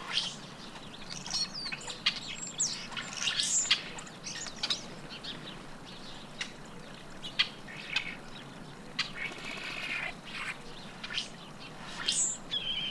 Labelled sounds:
Brewer's Blackbird (Euphagus cyanocephalus)